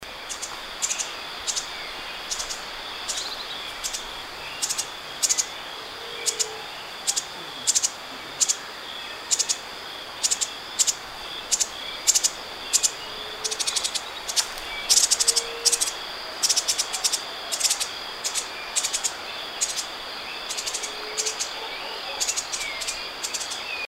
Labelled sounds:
Cabanis's Wren (Cantorchilus modestus)
- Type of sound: call
- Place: Guatemala Finca Patracinio, Retalhuleu, Guatemala
- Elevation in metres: 750
- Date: 2013-03-04 16:30